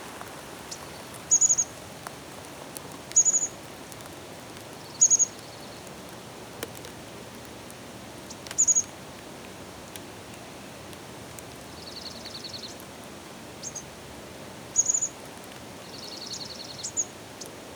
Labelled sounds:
American Bushtit (Psaltriparus minimus)
- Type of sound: song
- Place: Horsetooth Mountain, Larimer County, Colorado, United States
- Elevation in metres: 1900
- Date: 2018-03-02 08:45